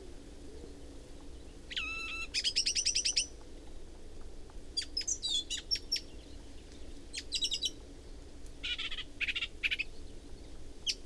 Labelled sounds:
Song Thrush (Turdus philomelos)
- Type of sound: song